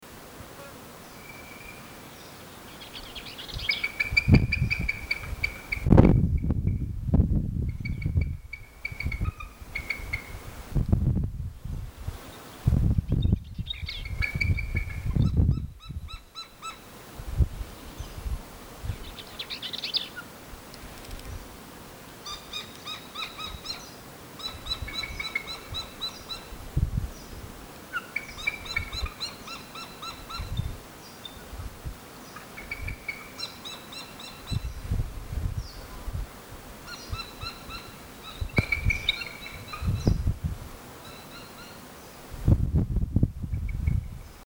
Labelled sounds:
Bald Eagle (Haliaeetus leucocephalus)
- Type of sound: alarm call
- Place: Roosevelt, Gila County, Arizona, United States
- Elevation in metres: 650
- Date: 2016-04-11 14:30
- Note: Hiking up a wash I found it posted that the area beyond the sign was closed. However, a nesting pair of eagles spotted me and one started to give an alarm call while perched on a horizontal branch of a Cottonwood tree. The mate took flight and circled over the canyon. I made a quick recording and left the area immediately. The birds were a good hundred meters distance away from me